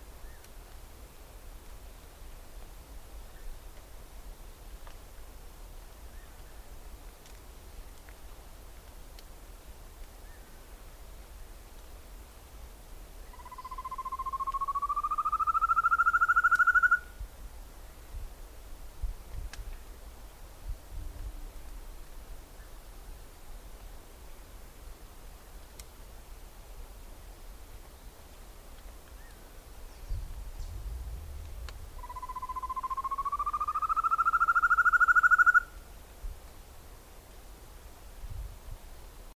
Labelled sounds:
Rufous-tailed Antthrush (Chamaeza ruficauda)
- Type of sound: Song